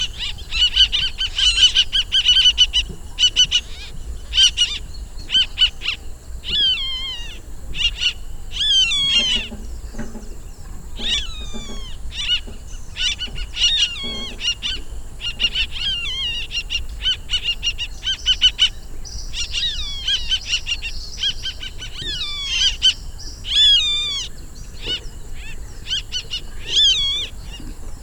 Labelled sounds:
Roadside Hawk (Rupornis magnirostris)
- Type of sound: song
- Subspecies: griseocauda
- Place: Salto de Agua, Pijijiapan, Chiapas, Mexico
- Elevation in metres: 10
- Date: 2018-09-13 12:00